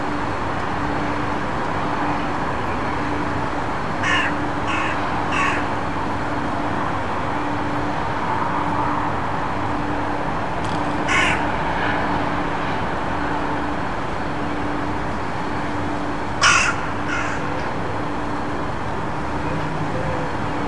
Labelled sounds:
Carrion Crow (Corvus corone)
- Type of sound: call
- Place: Reims, Marne., France
- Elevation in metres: 100
- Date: 2019-03-13 05:00